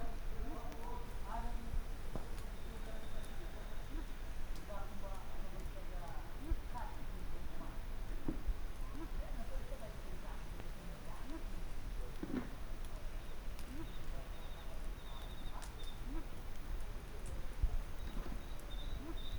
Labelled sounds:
Madagascar Owl (Asio madagascariensis)
- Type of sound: song
- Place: Bealanana District, Mahajanga Province, Madagascar
- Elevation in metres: 1600
- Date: 2018-10-07 19:58